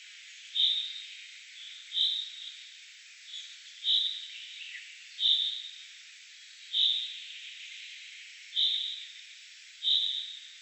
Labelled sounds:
Common Chaffinch (Fringilla coelebs)